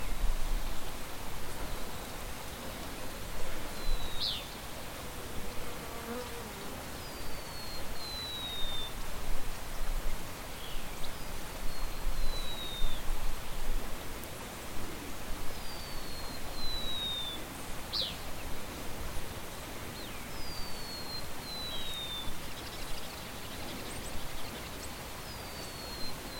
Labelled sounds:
Buff-breasted Mountain Tanager (Dubusia taeniata)
- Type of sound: song
- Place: Reserva Guaquira, Vereda Pueblo Nuevo, Ubaque, Cundinamarca, Colombia
- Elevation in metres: 2800
- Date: 2017-03-19 08:00
- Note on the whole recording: an individual was heard at forest interior near a creek in high andean montane forest. the zone is also covered with chusquea sp. Recording distance was probably 20 meters